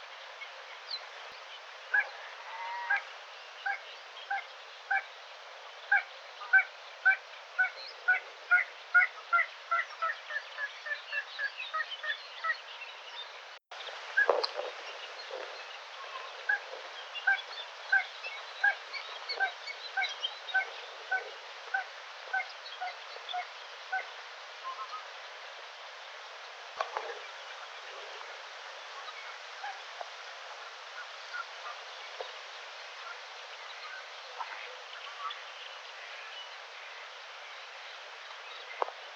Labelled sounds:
Little Crake (Zapornia parva)
- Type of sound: song